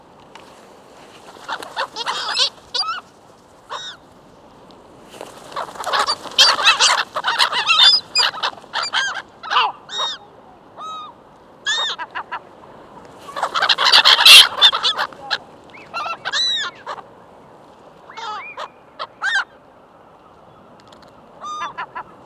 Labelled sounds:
Common Gull (Larus canus)
- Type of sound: alarm call, call, various calls while feeding
- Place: Le Touquet-Paris-Plage, Pas-de-Calais, Hauts-de-France, France
- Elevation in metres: 10
- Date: 2018-04-07 15:00